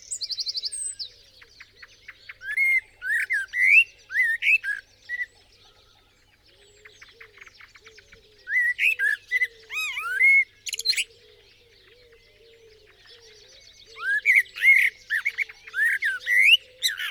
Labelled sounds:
Common Blackbird (Turdus merula)
- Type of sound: song